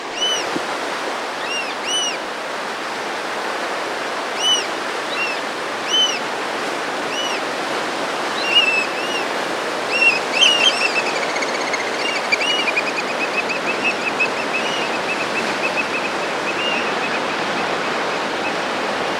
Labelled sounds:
Black Oystercatcher (Haematopus bachmani)
- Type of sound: call
- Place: Montaña de Oro State Park, San Luis Obispo County, California, United States
- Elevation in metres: 0
- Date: 2018-11-11 12:15
- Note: Four black oystercatchers recorded at a range of about 15 meters from the Bluff Trail. Loud surf and wind are also audible. The birds took flight about 1/2 way through the recording and the sounds get progressively fainter as their distance increases. I tracked their motion with the microphone as they flew. Equipment: Sony PCM-M10 recorder and a Sennheiser MKE-400 short shotgun microphone. Edits: trimmed